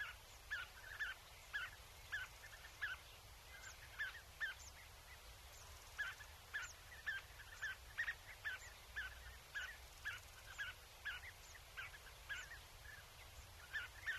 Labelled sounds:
European Bee-eater (Merops apiaster)